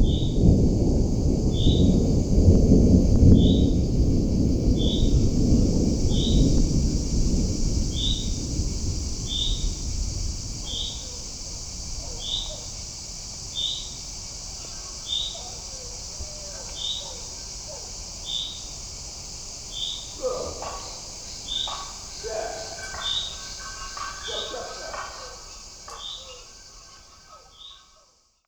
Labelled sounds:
Common Chaffinch (Fringilla coelebs)
- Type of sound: call